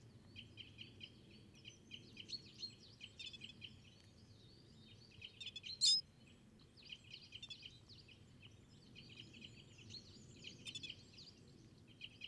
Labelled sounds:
Citril Finch (Carduelis citrinella)
- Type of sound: call